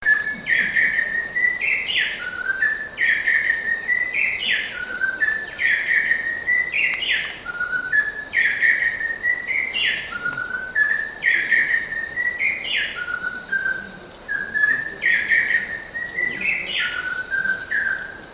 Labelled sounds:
Sri Lanka Spurfowl (Galloperdix bicalcarata)
- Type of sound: call
- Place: Sinharaja Research Center, Sabaragamuwa Province, Sri Lanka
- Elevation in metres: 480
- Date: 2019-11-29 06:30
- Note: Call of a single bird from within dense forest